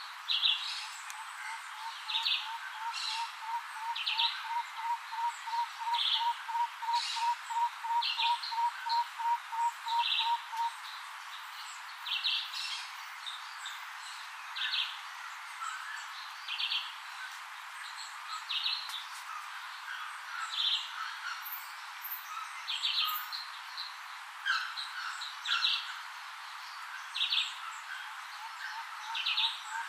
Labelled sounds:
Spotted Bamboowren (Psilorhamphus guttatus)
- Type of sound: song
- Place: Fazenda Angelim, Ubatuba, SP, Brazil
- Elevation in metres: 30
- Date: 2015-10-06 07:40